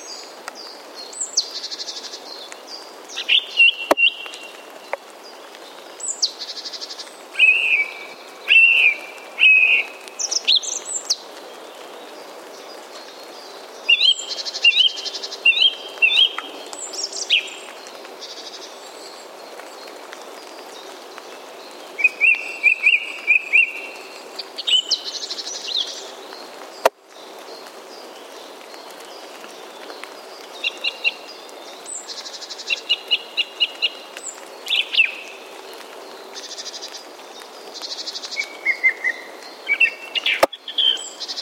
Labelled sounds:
Song Thrush (Turdus philomelos)
- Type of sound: song